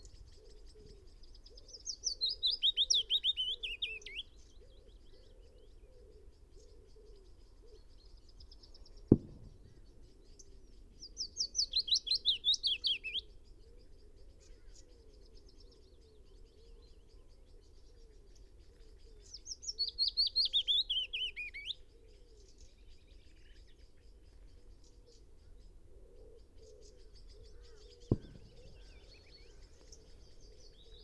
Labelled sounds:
Willow Warbler (Phylloscopus trochilus)
- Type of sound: song